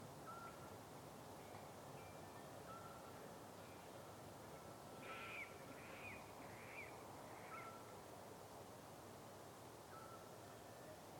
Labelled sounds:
Water Rail (Rallus aquaticus)
- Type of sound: nocturnal flight call
- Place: Bolquère, Pyrénées-Orientales, Occitanie, France
- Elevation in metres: 1700
- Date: 2021-05-08 01:30